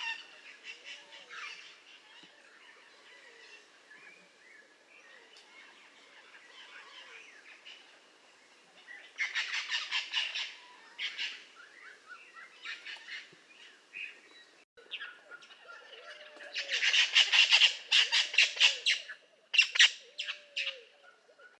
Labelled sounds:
White-fronted Amazon (Amazona albifrons)
- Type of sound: call